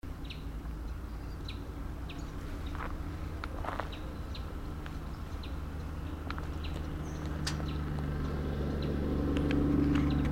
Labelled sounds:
Hepatic Tanager (Piranga hepatica)
- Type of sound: call
- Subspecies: albifacies
- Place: Carretera hacia Aldea Villa Real, Francisco Morazán, Honduras
- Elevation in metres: 1100
- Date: 2016-01-08 04:30